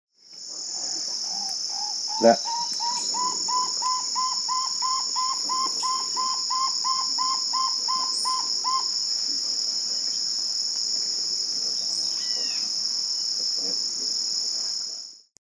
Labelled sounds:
Tody Motmot (Hylomanes momotula)
- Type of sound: song
- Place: Santiago Comaltepec, Oaxaca, Mexico
- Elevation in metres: 500
- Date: 2017-12-20 18:00
- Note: Song in response to playback from a bird perched about 2-4m up in dense second growth along gully